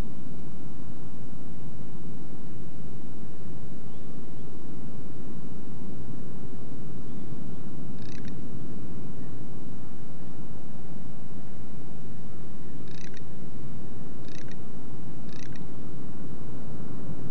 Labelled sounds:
Garganey (Spatula querquedula)
- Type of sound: nocturnal flight call